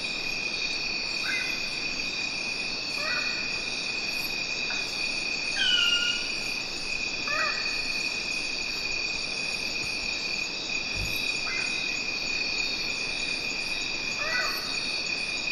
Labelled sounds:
Nankeen Night Heron (Nycticorax caledonicus)
- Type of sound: flight call